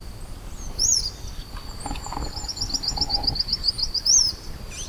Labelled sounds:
White-fronted Tyrannulet (Phyllomyias zeledoni)
- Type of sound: song
- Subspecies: leucogonys
- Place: La Y km 24, Narupa, Napo, Ecuador
- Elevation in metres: 1200
- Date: 2012-12-22 06:30
- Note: Very responsive individual at the edge of secondary forest. Sang from tree tops